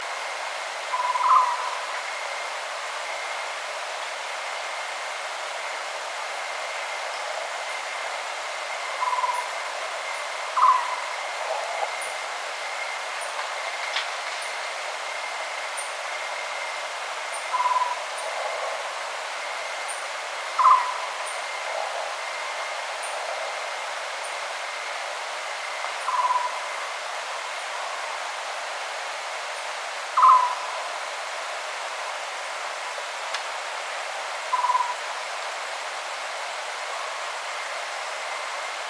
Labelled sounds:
African Scops Owl (Otus senegalensis)
- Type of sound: song
- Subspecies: senegalensis
- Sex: female, male
- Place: Bouna, Savanes, Ivory Coast
- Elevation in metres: 200
- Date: 2018-01-22 23:30
- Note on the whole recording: two birds singing, probably a pair. Phrases of both birds notably different in pitch and timbre